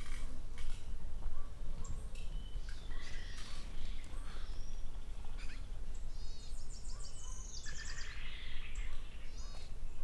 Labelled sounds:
Venezuelan Flycatcher (Myiarchus venezuelensis)
- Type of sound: song